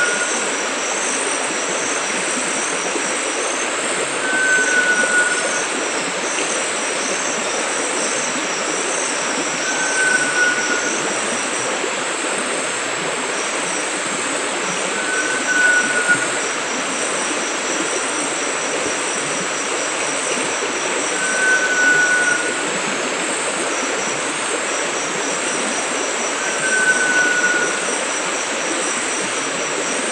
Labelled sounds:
Sunbittern (Eurypyga helias)